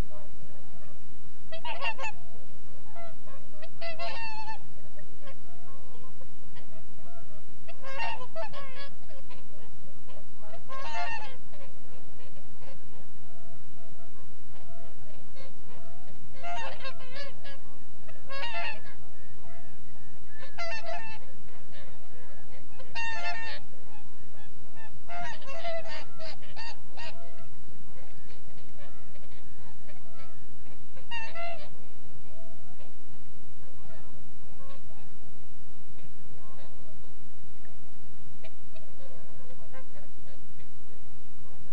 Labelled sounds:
Whooper Swan (Cygnus cygnus)
- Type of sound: nocturnal flight call